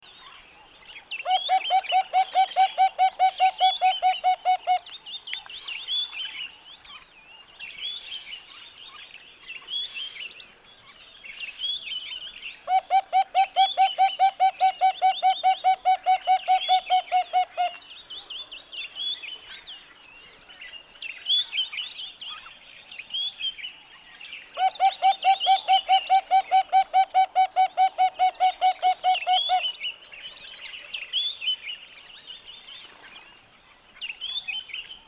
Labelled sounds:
Red-fronted Barbet (Tricholaema diademata)
- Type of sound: song
- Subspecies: diademata
- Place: Yabello - Mega Road, 26 km south of Yabello, Ethiopia
- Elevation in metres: 1500
- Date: 2015-01-07 07:00
- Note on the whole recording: natural vocalizations; songs from a bird perched at the top of a 3m high bush in dense thornscrub